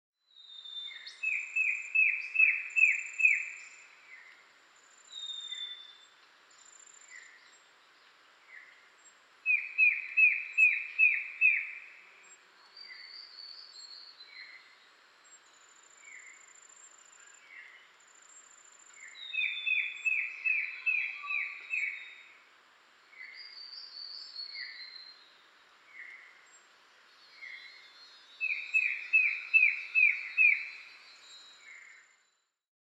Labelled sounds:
Black-headed Antbird (Percnostola rufifrons)
- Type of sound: song
- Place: Mozeskreek area, W Suriname, Suriname
- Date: 2014-03-13 08:45